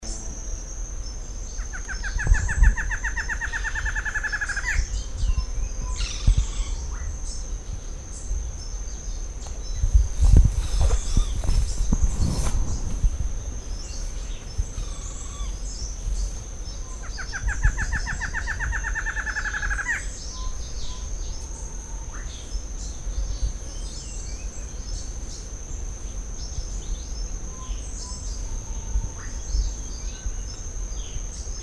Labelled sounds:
Barred Antshrike (Thamnophilus doliatus)